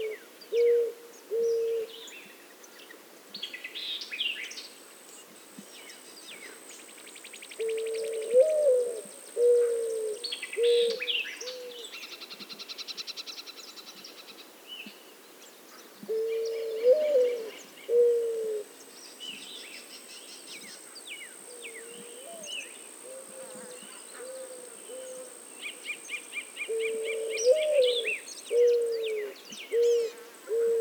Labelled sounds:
Mourning Dove (Zenaida macroura)
- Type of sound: song